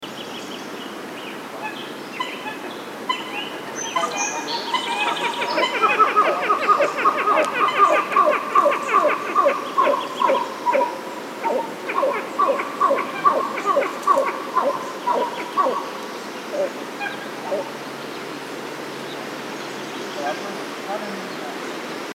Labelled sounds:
Pied-billed Grebe (Podilymbus podiceps)
- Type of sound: call, song
- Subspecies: podiceps
- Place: Pinto Lake, Watsonville, Santa Cruz County, California, United States
- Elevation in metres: 30
- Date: 2015-05-18 13:40